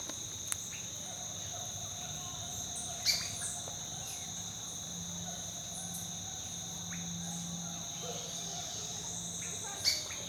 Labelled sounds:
White-throated Spadebill (Platyrinchus mystaceus)
- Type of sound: call
- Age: adult
- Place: La Vega, Cundinamarca, Colombia
- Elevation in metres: 1300
- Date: 2022-11-14 08:30